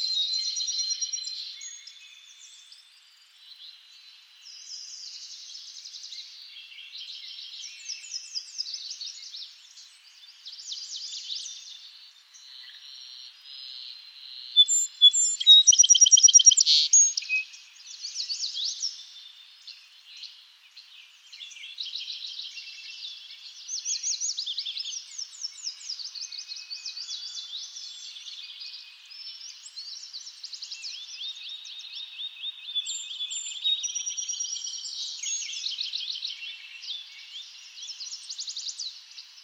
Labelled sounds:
Song Sparrow (Melospiza melodia)
- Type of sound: song